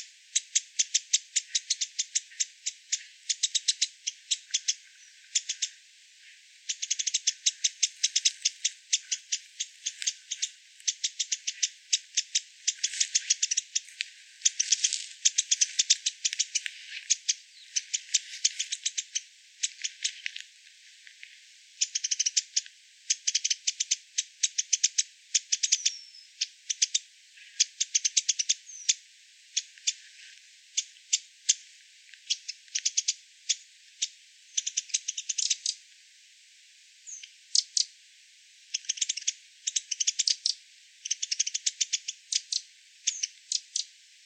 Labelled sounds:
Cetti's Warbler (Cettia cetti)
- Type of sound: alarm call